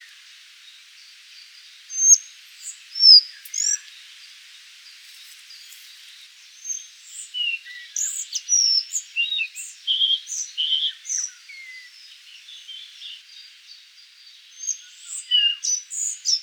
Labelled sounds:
Collared Flycatcher (Ficedula albicollis)
- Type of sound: call, song
- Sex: male
- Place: Comuna C. A. Rosetti, Județul Tulcea, Romania
- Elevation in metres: 10
- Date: 2014-05-08 17:30
- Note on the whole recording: Bird is perched on the canopy of a deciduous forest